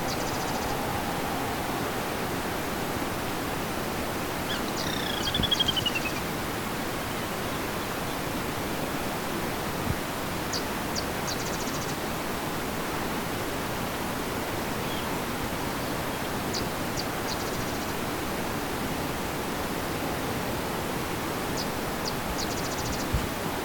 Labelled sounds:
Sedge Wren (Cistothorus stellaris)
- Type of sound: song